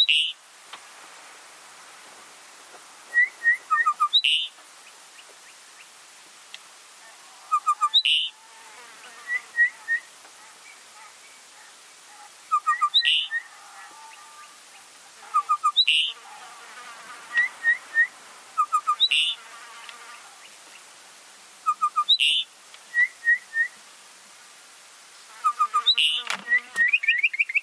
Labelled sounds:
Bokmakierie (Telophorus zeylonus)
- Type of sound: call